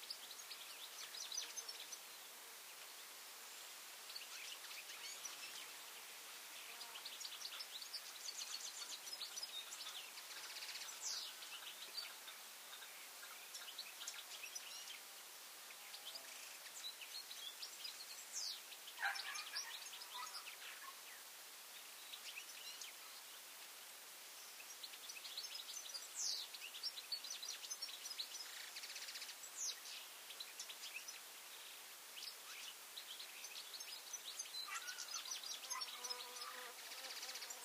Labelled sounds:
European Goldfinch (Carduelis carduelis)